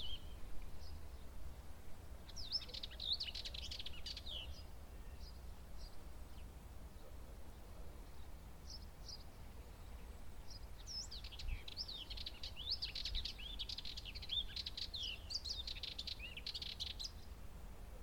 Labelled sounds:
Sardinian Warbler (Curruca melanocephala)
- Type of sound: song